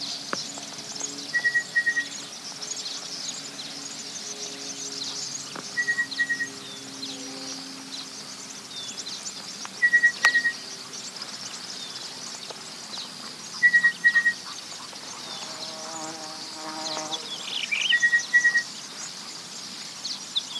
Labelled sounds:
Bokmakierie (Telophorus zeylonus)
- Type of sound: song